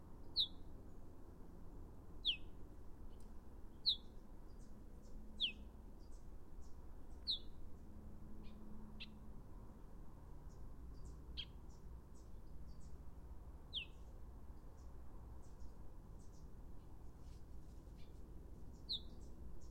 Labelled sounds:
Elegant Euphonia (Chlorophonia elegantissima)
- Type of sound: call
- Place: Mexico, Distrito Federal, LA Cima
- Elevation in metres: 3300
- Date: 2014-01-30 10:00
- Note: call well known 100% id